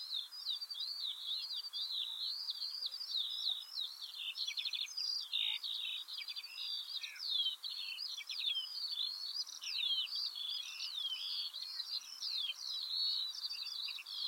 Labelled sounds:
Eurasian Skylark (Alauda arvensis)